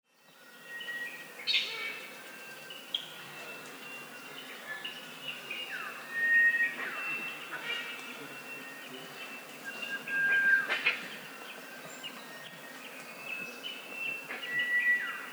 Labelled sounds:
White-thighed Hornbill (Bycanistes albotibialis)
- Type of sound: call
- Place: Budongo Forest, Uganda
- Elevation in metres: 1100
- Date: 2015-03-14 07:25
- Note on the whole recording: Several individuals calling from different branches at lower canopy and mid-level. Habitat: secondary evergreen forest